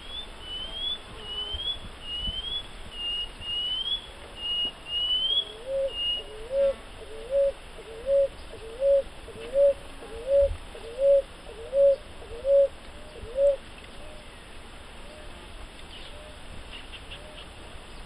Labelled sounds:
White-bellied Seedeater (Sporophila leucoptera)
- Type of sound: song